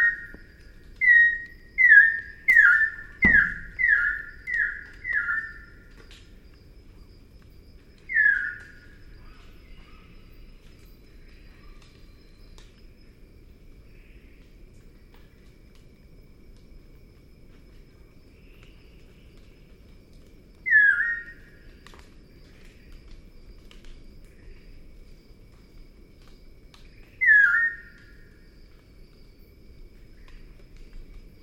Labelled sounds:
Anjouan Scops Owl (Otus capnodes)